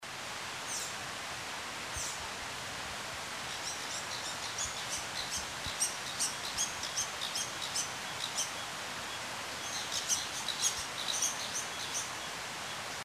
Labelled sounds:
Crested Ant Tanager (Habia cristata)
- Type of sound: call
- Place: Clarita Botero, Ibagué, Tolima, Colombia
- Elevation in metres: 1500
- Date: 2008-01-04 16:20